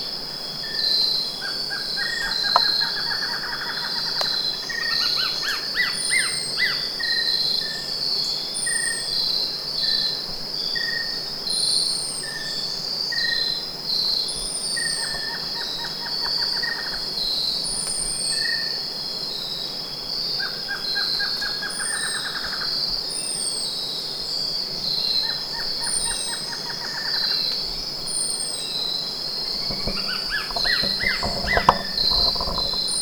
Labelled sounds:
Greyish Mourner (Rhytipterna simplex)
- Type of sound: song